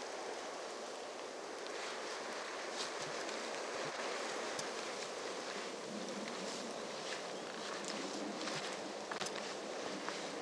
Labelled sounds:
Red Crossbill (Loxia curvirostra)